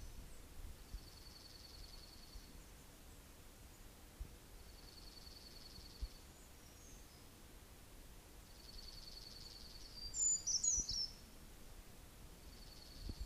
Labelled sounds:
Brown Creeper (Certhia americana)
- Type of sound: song